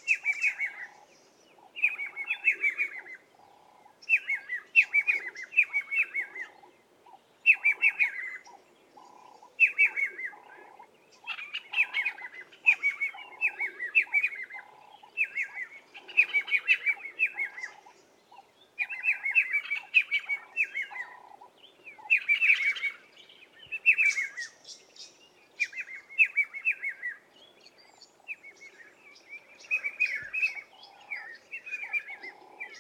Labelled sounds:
Red-faced Mousebird (Urocolius indicus)
- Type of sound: song